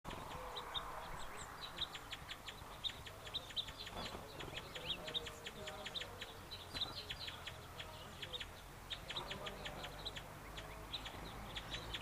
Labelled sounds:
Red Crossbill (Loxia curvirostra)
- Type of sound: alarm call, call, flight call, song
- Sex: female, male
- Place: refugio de la serpiente, estepa, Sevilla, Andalucía, Spain
- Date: 2015-01-10
- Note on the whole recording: In a bird feeder. Mountains with forest of Pinus Alepensis. En un comedero de pájaros sobre el cual hay situado un cable de alta tensión en el cual los piquituertos se posan y relacionan. Estos pájaros no comen las pipas de girasol del comedero, pero cerca hay un bebedero con agua al cual sí acuden. Bosque montañoso de Pinus Alepensis